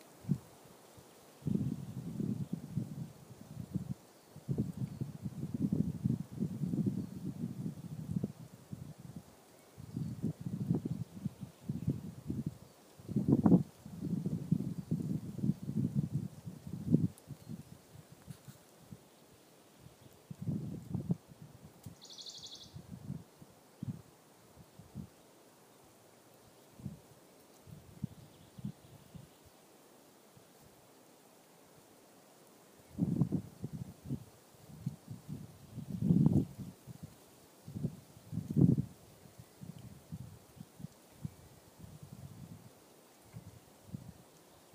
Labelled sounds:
Western Bonelli's Warbler (Phylloscopus bonelli)
- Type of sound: song